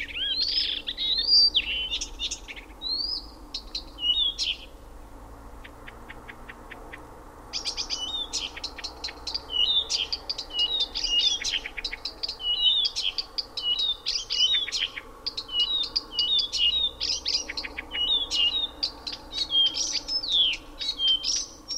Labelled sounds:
Blyth's Reed Warbler (Acrocephalus dumetorum)